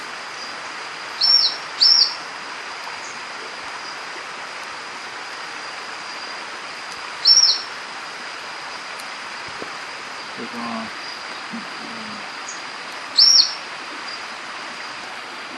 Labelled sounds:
Social Flycatcher (Myiozetetes similis)
- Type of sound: call
- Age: adult
- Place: Alto Paraíso de Goiás, Alto Paraíso de Goiás, Goiás, Brazil
- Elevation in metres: 1200
- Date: 2021-06-22 16:00